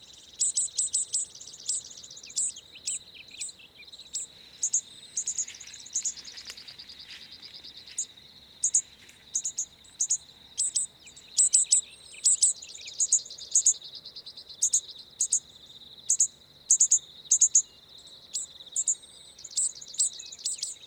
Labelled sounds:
Worthen's Sparrow (Spizella wortheni)
- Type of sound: dawn song